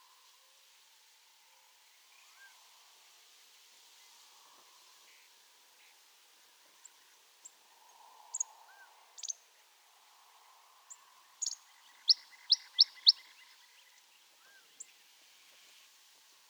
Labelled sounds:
Botteri's Sparrow (Peucaea botterii)
- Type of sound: song